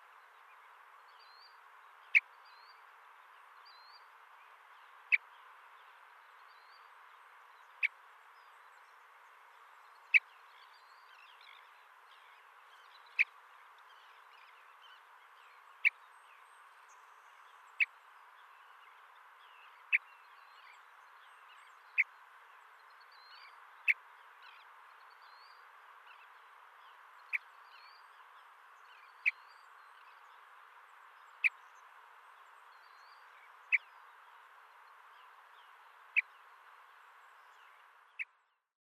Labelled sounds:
Western Meadowlark (Sturnella neglecta)
- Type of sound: call